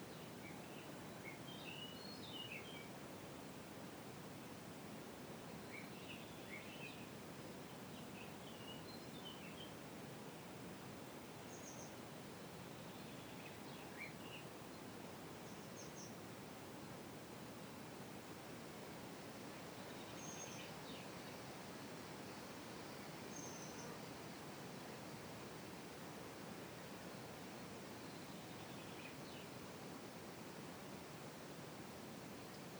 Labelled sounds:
Eurasian Blackcap (Sylvia atricapilla)